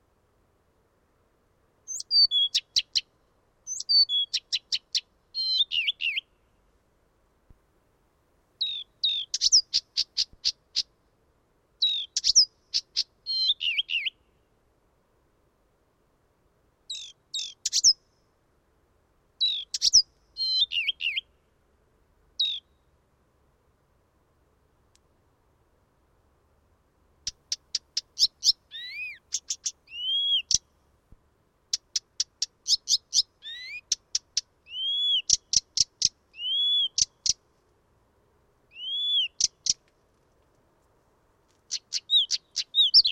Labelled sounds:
Blyth's Reed Warbler (Acrocephalus dumetorum)
- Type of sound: song